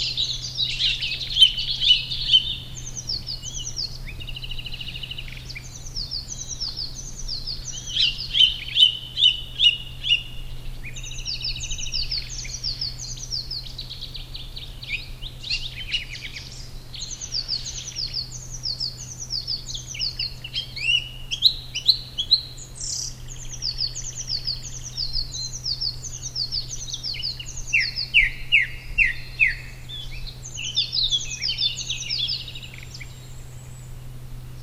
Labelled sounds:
Song Thrush (Turdus philomelos)
- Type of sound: song